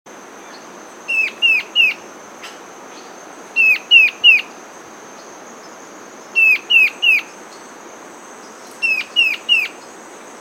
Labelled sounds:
Peruvian Warbling Antbird (Hypocnemis peruviana)
- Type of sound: call
- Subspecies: saturata
- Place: ACM Riberas del Zamora, Limón Indanza, Morona Santiago, Ecuador
- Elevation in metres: 1100
- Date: 2014-03-27 17:30